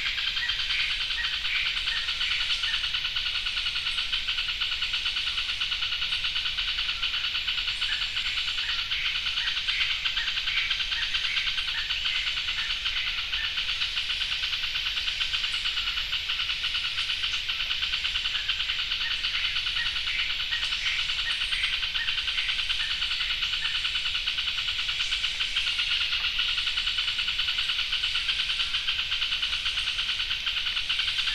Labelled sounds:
Bamboo Foliage-gleaner (Anabazenops dorsalis)
- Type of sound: rattle